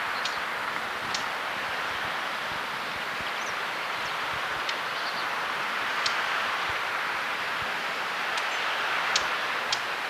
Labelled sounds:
Lesser Whitethroat (Curruca curruca)
- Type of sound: call
- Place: Gedser, Gedser bird observatory and ringing station (GFU), Denmark
- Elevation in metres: 8
- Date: 2010-05-13 08:40
- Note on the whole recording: Filtering option 'high pass' used, however only in small sections - applied with using Audacity. Also small section edited in Audition